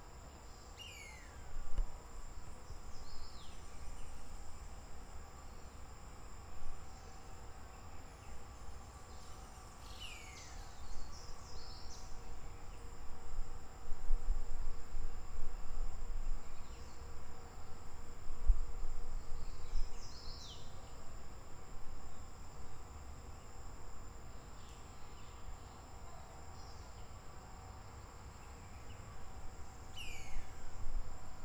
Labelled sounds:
Grey-lined Hawk (Buteo nitidus)
- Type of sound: call
- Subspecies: nitidus
- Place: Isla Santay, Guayas, Ecuador
- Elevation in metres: 10
- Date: 2016-07-18 09:00